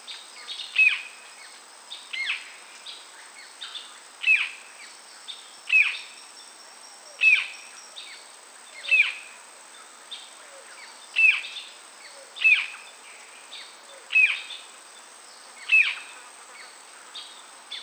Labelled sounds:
White-browed Antbird (Myrmoborus leucophrys)